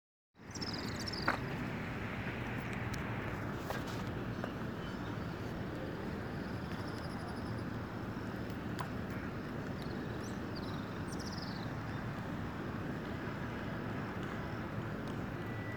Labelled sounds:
White-throated Needletail (Hirundapus caudacutus)
- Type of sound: flight call
- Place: Islamabad, Islamabad District, F11 Markaz, Pakistan
- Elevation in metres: 550
- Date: 2017-08-18 19:00
- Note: Somehow they always appear at 6pm in the evening flying round and round a building